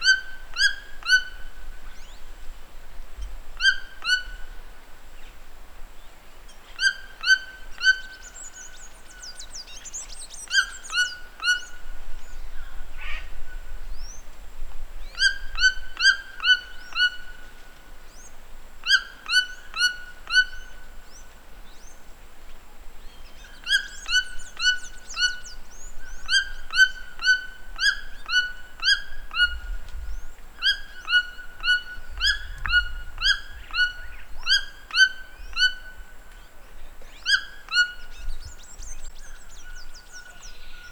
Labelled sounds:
White-throated Toucan (Ramphastos tucanus)
- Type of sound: song